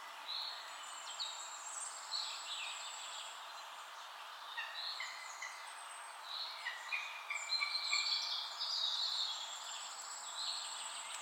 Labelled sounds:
Northern Goshawk (Accipiter gentilis)
- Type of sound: call